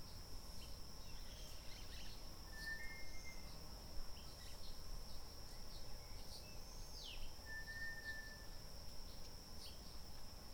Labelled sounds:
Sunbittern (Eurypyga helias)
- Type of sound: song